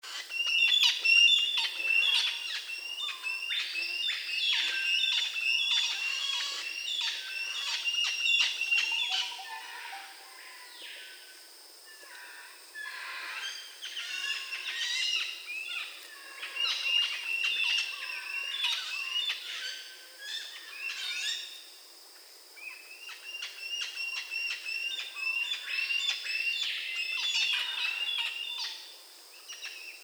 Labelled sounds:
Red-fan Parrot (Deroptyus accipitrinus)
- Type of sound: call
- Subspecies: accipitrinus
- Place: Saül, French Guiana
- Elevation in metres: 220
- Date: 2014-10-23 14:30